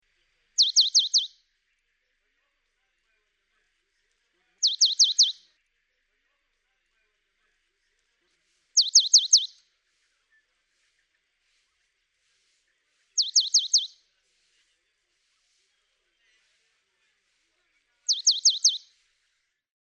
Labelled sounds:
African Pied Wagtail (Motacilla aguimp)
- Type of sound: call
- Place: Buhoma, Bwindi Impenetrable Forest, Uganda
- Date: 2022-06-27 06:00